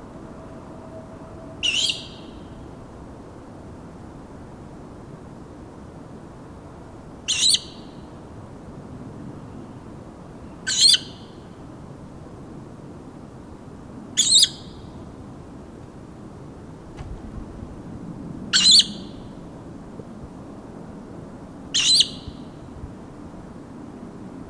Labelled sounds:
Tawny Owl (Strix aluco)
- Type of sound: begging call